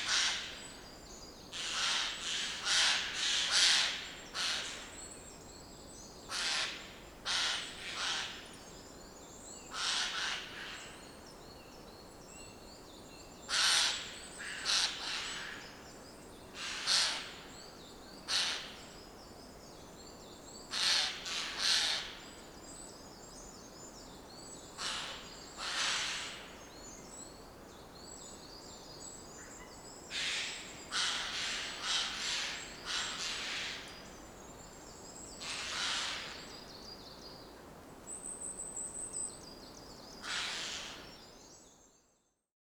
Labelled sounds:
Eurasian Jay (Garrulus glandarius)
- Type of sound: call